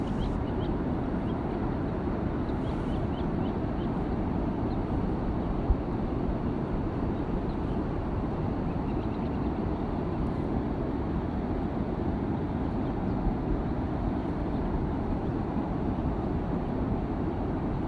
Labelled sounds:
Semipalmated Plover (Charadrius semipalmatus)
- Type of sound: call
- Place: McKinleyville, Humboldt County, California, United States
- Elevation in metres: 10
- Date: 2016-08-11 09:00